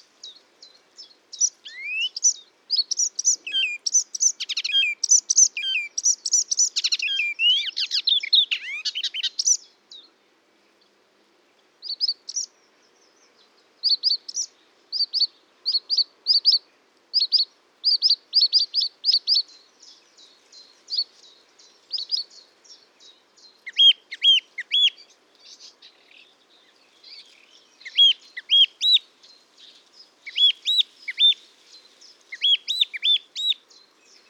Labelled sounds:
Icterine Warbler (Hippolais icterina)
- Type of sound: song